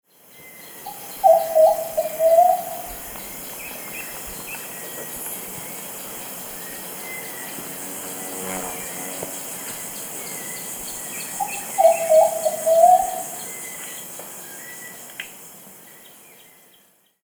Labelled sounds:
Plumbeous Pigeon (Patagioenas plumbea)
- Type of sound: canto
- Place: RPPN Serra Bonita, Brazil
- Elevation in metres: 900
- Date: 2018-02-28 15:20